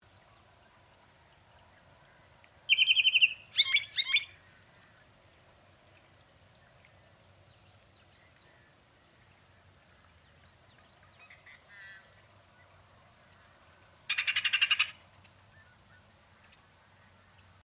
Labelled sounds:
Great-tailed Grackle (Quiscalus mexicanus)
- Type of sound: flight call, song
- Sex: male
- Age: adult
- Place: Hidden Beaches, Blythe, Riverside County, California, United States
- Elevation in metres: 80
- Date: 2020-04-29 07:30
- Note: About 20m away on a boat dock on Colorado River